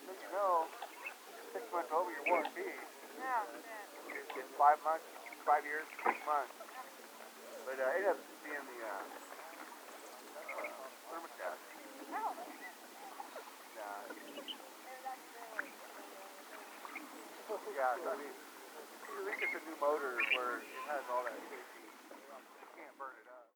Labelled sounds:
Western Grebe (Aechmophorus occidentalis)
- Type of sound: song